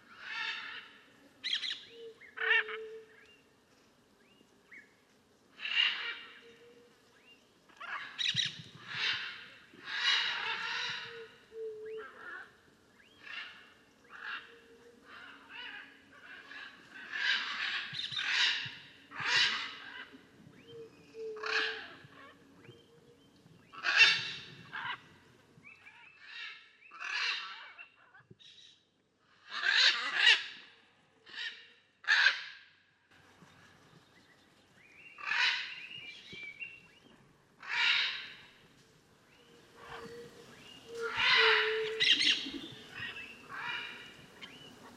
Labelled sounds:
Military Macaw (Ara militaris)
- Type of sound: call